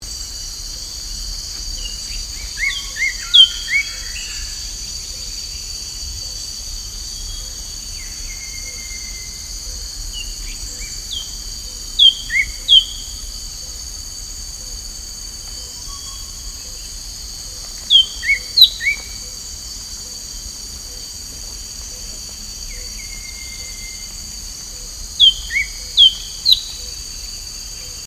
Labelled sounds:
Lesser Green Leafbird (Chloropsis cyanopogon)
- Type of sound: song
- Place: Johor, Panti Forest Reserve, Bunker Trail, Malaysia
- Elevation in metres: 30
- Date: 2020-03-07 09:00